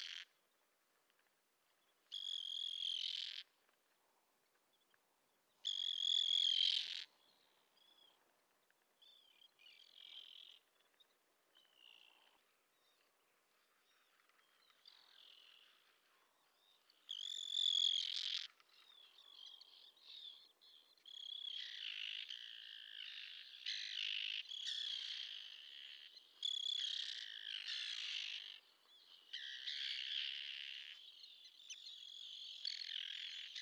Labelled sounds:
Common Tern (Sterna hirundo)
- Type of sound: call